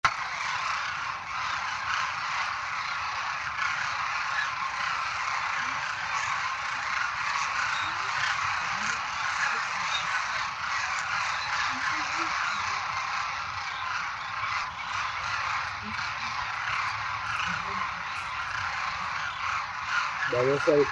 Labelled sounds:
Demoiselle Crane (Grus virgo)
- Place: Surendranagar (near Vadla), Gujarat, India
- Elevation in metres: 10
- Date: 2023-01-08 15:30